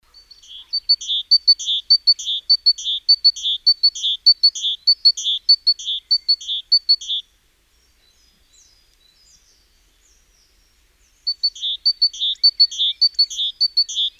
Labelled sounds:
Great Tit (Parus major)
- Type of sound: song
- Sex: male
- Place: Jabłonna (near Gmina Jabłonna), Legionowo County, Masovian Voivodeship, Poland
- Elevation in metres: 80
- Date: 2013-04-17 15:30
- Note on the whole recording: Most common motive in Waltz rhythm